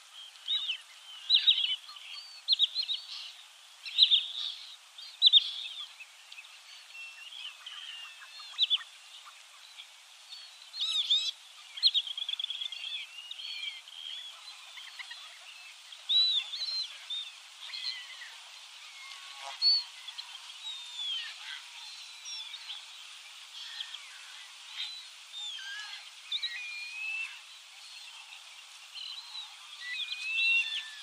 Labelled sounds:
Grey Plover (Pluvialis squatarola)